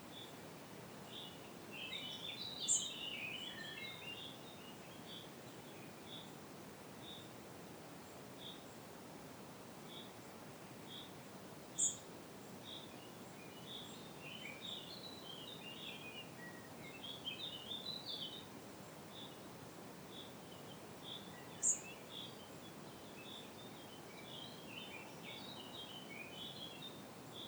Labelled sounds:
Spotted Flycatcher (Muscicapa striata)